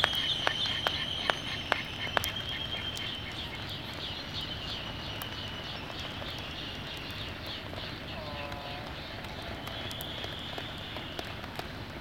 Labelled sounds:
Laysan Albatross (Phoebastria immutabilis)